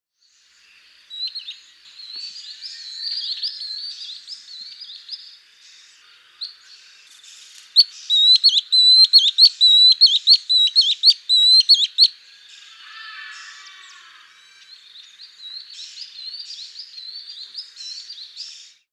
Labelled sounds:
Ethiopian Bee-eater (Merops lafresnayii)
- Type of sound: call, song
- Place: Simbo resort, Lake Langano, Ethiopia
- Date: 2015-12-08 6:30